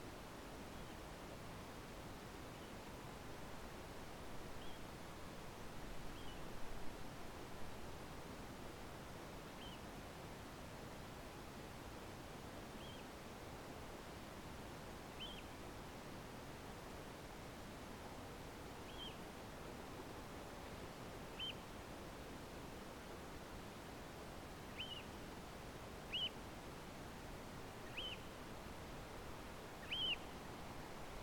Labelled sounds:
Eurasian Oystercatcher (Haematopus ostralegus)
- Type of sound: flight call, nocturnal flight call
- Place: Great Britain (near Wallington), Greater London, England, United Kingdom
- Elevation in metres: 80
- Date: 2020-04-20 00:12